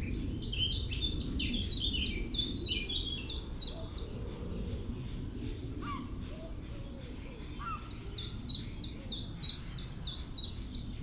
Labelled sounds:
Common Chiffchaff (Phylloscopus collybita)
- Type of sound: song